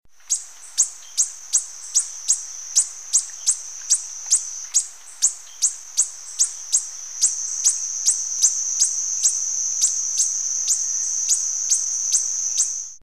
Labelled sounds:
Violet-tailed Sylph (Aglaiocercus coelestis)
- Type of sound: song
- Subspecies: coelestis
- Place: Pichincha: Mindo area, Ecuador
- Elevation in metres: 1400
- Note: Moore et al. 2013: Bird Sounds of Ecuador DVD. Perched